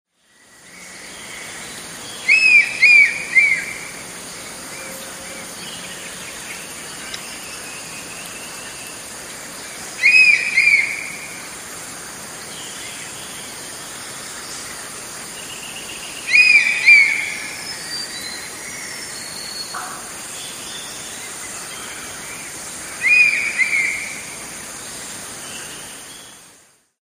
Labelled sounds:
Crested Serpent Eagle (Spilornis cheela)
- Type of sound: flight call, song
- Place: KSNP; Kuala Selangor, Selangor, Malaysia
- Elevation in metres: 10
- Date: 2015-12-15 10:00